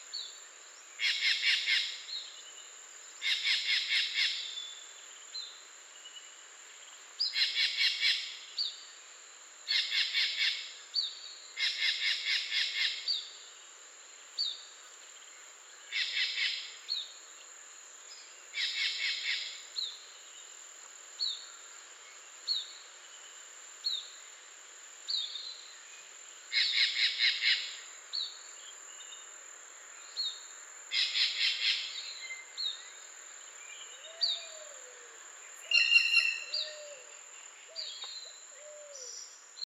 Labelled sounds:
Green Jay (Cyanocorax luxuosus)
- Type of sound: call